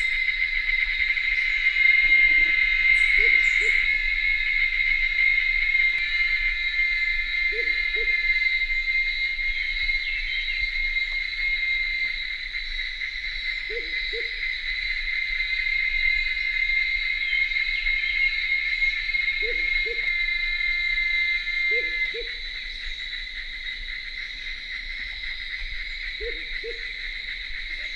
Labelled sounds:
Lesson's Motmot (Momotus lessonii)
- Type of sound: song